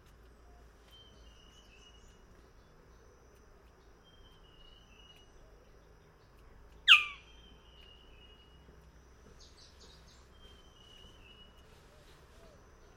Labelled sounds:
Magnificent Bird-of-paradise (Diphyllodes magnificus)
- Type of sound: call